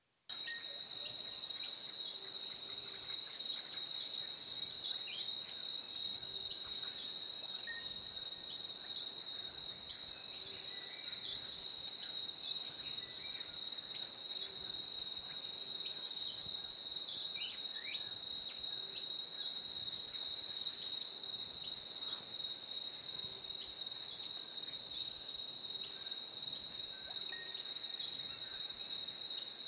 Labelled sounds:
White-tipped Sicklebill (Eutoxeres aquila)